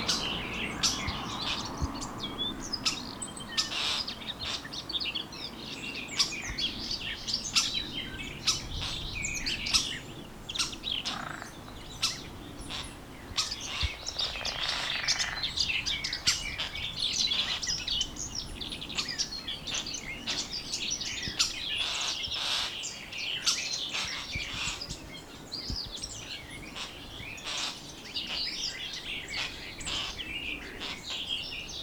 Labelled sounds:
Common Starling (Sturnus vulgaris)
- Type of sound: alarm call
- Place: Gedser, Fyrvej-halfway-to-the-point, Denmark
- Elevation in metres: 8
- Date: 2014-05-17 15:49
- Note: Anxious starling calling near nest in old beech tree. A bee-eater call (two notes) is likely from the staring or a warbler nearby imitating